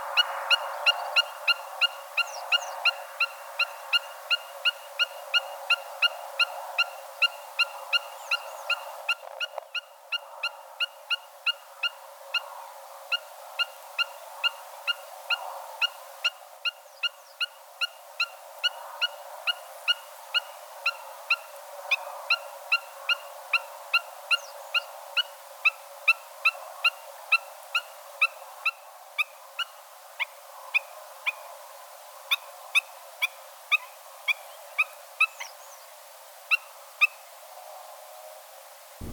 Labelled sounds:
Black-winged Stilt (Himantopus himantopus)
- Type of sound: alarm call